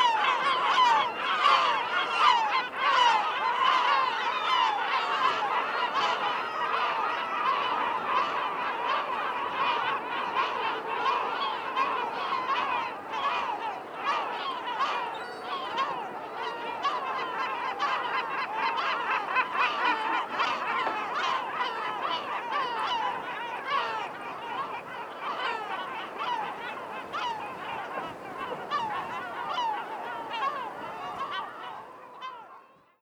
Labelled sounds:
Yellow-legged Gull (Larus michahellis)